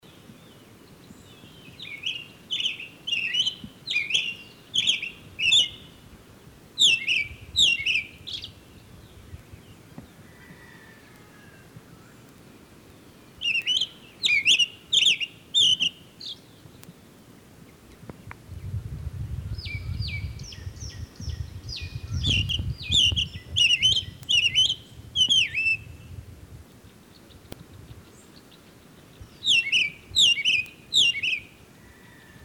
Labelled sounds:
Plumbeous-backed Thrush (Turdus reevei)
- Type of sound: song
- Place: Loja: Tambo Negro 10 km E Macará, Ecuador
- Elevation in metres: 650
- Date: 1991-02-04